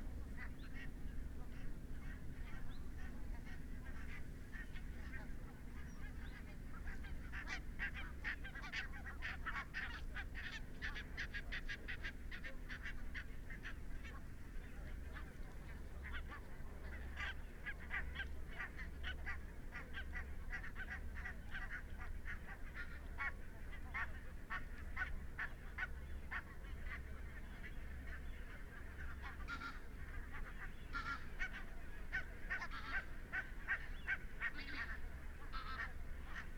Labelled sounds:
Barnacle Goose (Branta leucopsis)